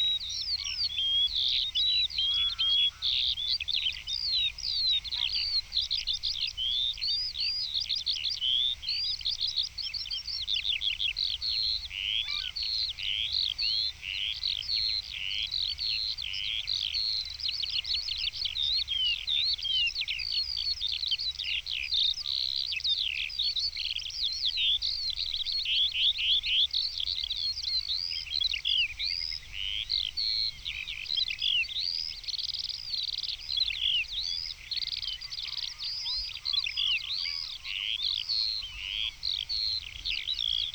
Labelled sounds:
Eurasian Skylark (Alauda arvensis)
- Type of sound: song